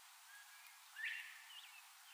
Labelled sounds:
Northern Bobwhite (Colinus virginianus)
- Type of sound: call
- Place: Middletown, New Castle County, Delaware, United States
- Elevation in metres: 10
- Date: 2016-05-01 17:00